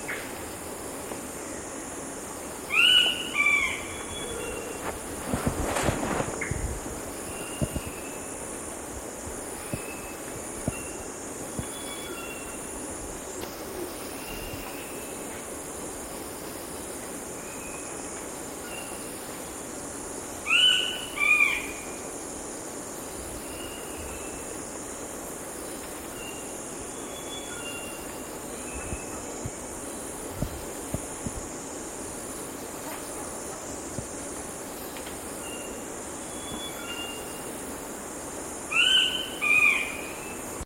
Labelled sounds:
Blue-black Kingfisher (Todiramphus nigrocyaneus)
- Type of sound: song